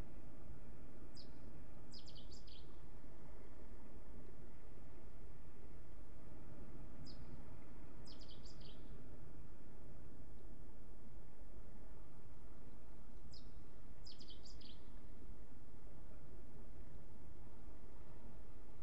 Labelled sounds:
Cetti's Warbler (Cettia cetti)
- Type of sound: song